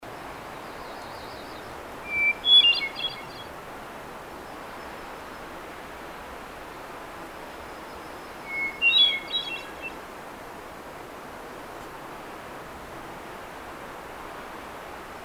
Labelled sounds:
Hermit Thrush (Catharus guttatus)
- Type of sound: song
- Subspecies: faxoni
- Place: Appalachian Trail, near Clingman's Dome, North Carolina, United States
- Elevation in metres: 2000
- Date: 2013-06-10 14:30
- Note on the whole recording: First recordings made of this bird. Third Hermit Thrush found up here but sadly just inside North Carolina. Just down from the divide by about 300 meters. After bush whacking through some ferns and fallen pines I found the dead snag he was singing from and managed this long recording. Same bird as XC138291